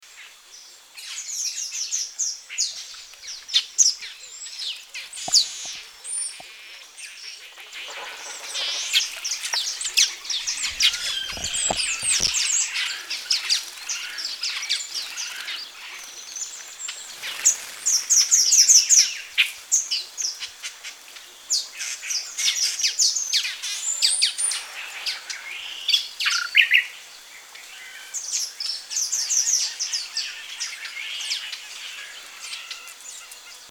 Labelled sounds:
Lesser Masked Weaver (Ploceus intermedius)
- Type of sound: call
- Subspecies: cabanisii
- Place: Liwonde NP opposite Mvuu camp, Balaka, Southern Region, Malawi
- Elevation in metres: 480
- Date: 2015-12-06 15:04